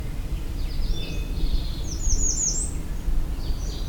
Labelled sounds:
American Redstart (Setophaga ruticilla)
- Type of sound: song
- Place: Michigan, Waterloo SRA, United States
- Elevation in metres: 250
- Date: 2008-05-23